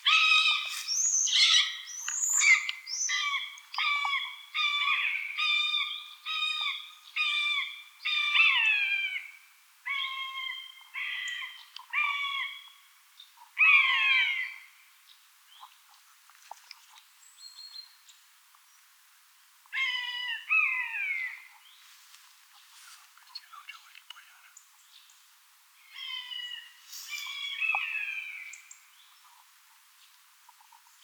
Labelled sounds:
Common Buzzard (Buteo buteo)
- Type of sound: flight call
- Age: juvenile
- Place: Gmina Białowieża, hajnowski, podlaskie, Poland
- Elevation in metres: 170
- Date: 2012-04-14 18:00